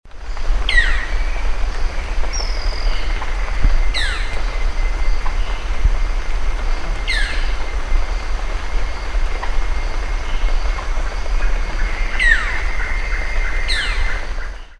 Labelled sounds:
Buff-throated Woodcreeper (Xiphorhynchus guttatus)
- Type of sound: call
- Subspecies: guttatoides
- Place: Pantiacolla Lodge, Manu, Madre de Dios, Peru
- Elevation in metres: 450
- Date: 2009-06-26 9:15